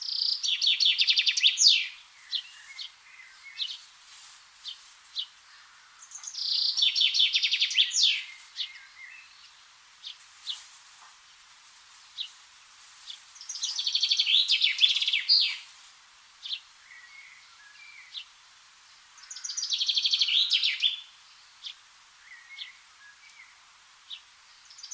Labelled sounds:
Common Chaffinch (Fringilla coelebs)
- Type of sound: song